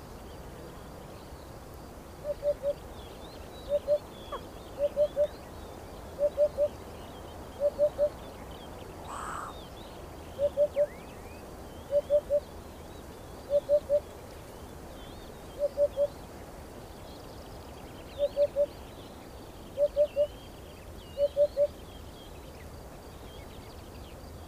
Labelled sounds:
Eurasian Hoopoe (Upupa epops)
- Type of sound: song